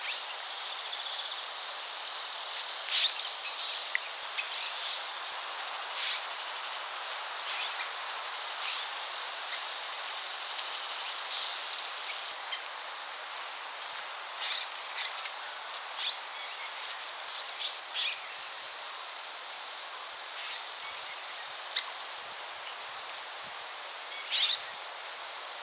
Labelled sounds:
Yellow-billed Nuthatch (Sitta solangiae)
- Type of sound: call, song
- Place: Phường 4 (near Thành phố Đà Lạt), Thành phố Đà Lạt, Lâm Đồng, Vietnam
- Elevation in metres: 1400
- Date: 2018-03-28 14:45
- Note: Two birds foraging in mixed pine-broadleaf forest along track near Suoi Tia